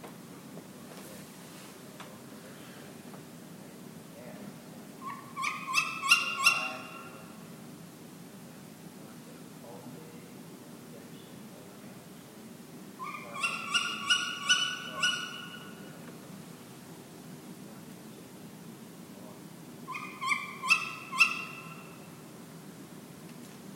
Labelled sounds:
Tawny Owl (Strix aluco)
- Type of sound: call